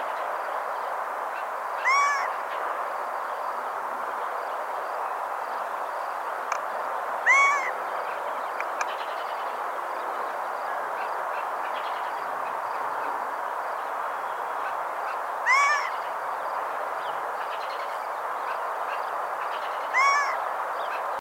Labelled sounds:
Gambel's Quail (Callipepla gambelii)
- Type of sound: call